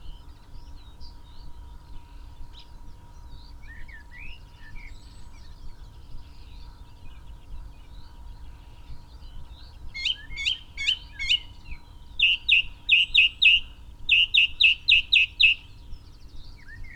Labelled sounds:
Song Thrush (Turdus philomelos)
- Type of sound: song